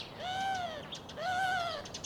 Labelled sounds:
Eurasian Collared Dove (Streptopelia decaocto)
- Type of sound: call
- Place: Gedser, Danmarksgade, Denmark
- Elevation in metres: 8
- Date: 2010-04-07 11:18
- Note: Collared dove calling while flying into a landing on a branch. Sparrow sp/spp. (passer sp./spp.) in background